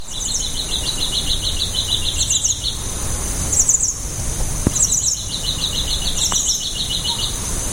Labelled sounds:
Black-eared Shrike-babbler (Pteruthius melanotis)
- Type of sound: song
- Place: Selangor; Fraser's Hill, Malaysia
- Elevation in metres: 1300
- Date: 2012-11-02 15:13